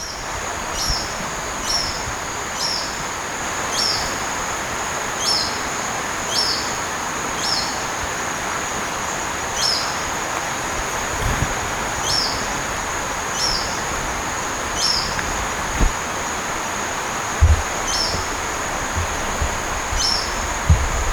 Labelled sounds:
Social Flycatcher (Myiozetetes similis)
- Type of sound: song
- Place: PP Urugua-i, Misiones, Argentina
- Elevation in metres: 320
- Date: 2019-04-02 13:00
- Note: A orillas del Arroyo Uruzú. Zona de acampe